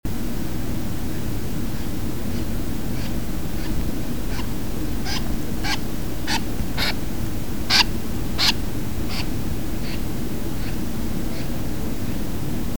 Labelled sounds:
Common Snipe (Gallinago gallinago)
- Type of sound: flight call
- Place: County Cork, Ireland
- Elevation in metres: 0
- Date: 2019-10-11 01:30